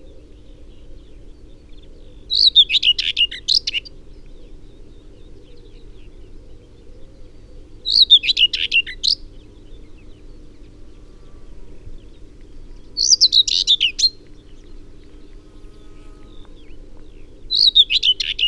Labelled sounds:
Common Whitethroat (Curruca communis)
- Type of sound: song